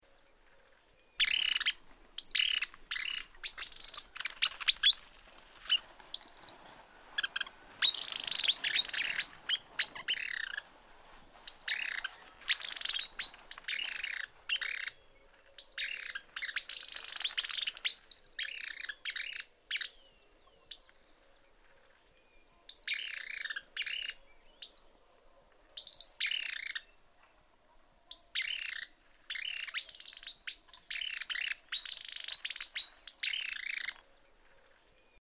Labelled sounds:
Jelski's Chat-Tyrant (Silvicultrix jelskii)
- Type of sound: call
- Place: Celendin, Cajamarca, Peru
- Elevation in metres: 3000
- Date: 2011-10-19 07:00